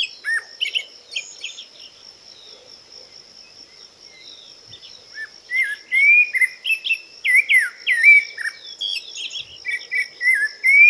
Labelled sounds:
Rufous-bellied Thrush (Turdus rufiventris)
- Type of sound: song